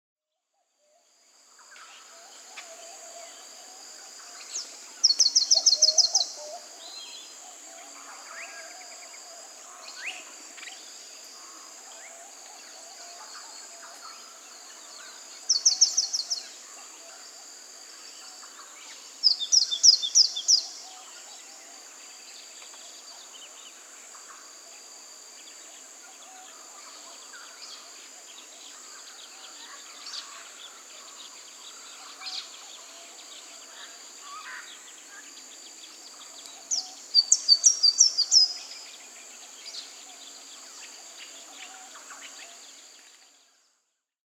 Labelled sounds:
Mistletoebird (Dicaeum hirundinaceum)
- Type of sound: song
- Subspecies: hirundinaceum
- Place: Twelve Mile Lagoon, Lakefield National Park, Queensland, Australia
- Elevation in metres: 50
- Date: 2018-09-04 08:00